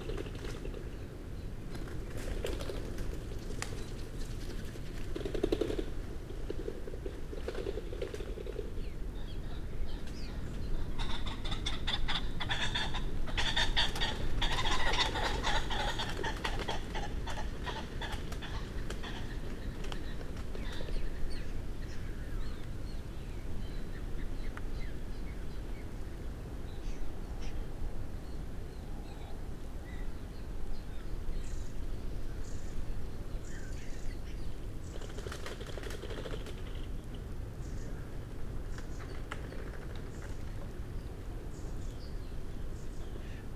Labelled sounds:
Common Pheasant (Phasianus colchicus)